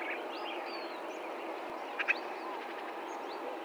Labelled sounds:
Maghreb Magpie (Pica mauritanica)
- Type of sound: call
- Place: Inezgane, Inzegane-Ait Melloul, Souss-Massa, Morocco
- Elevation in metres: 0
- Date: 2024-03-03 08:30
- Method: in the hand